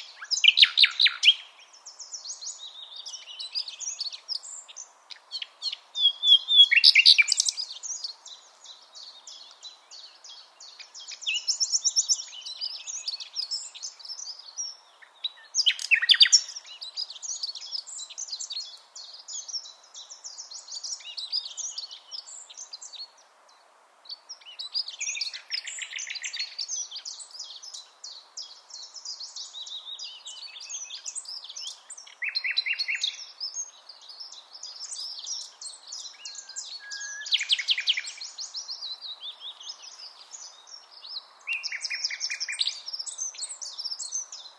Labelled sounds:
Common Nightingale (Luscinia megarhynchos)
- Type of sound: Song